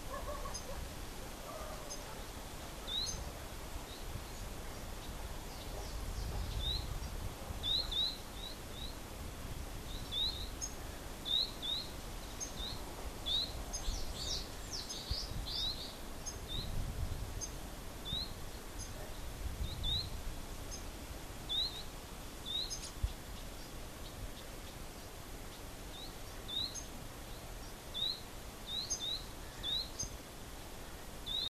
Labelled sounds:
Red-billed Firefinch (Lagonosticta senegala)
- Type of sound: Call
- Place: Nyari, Nairobi, Kenya
- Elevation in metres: 1700
- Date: 2012-01-28